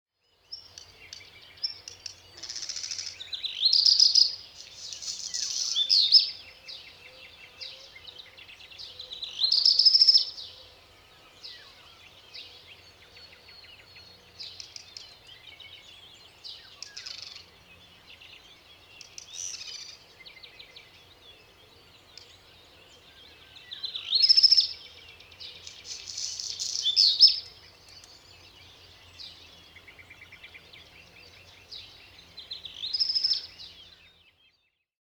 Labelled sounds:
Black Redstart (Phoenicurus ochruros)
- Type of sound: call, song
- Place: Cordes-sur-Ciel, Tarn, Occitanie, France
- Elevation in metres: 280
- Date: 2022-05-13 07:30
- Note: ls-10 + esm aom5024 stereo